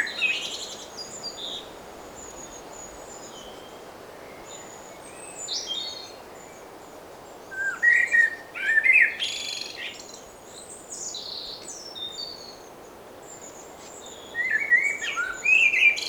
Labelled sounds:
Common Blackbird (Turdus merula)
- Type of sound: song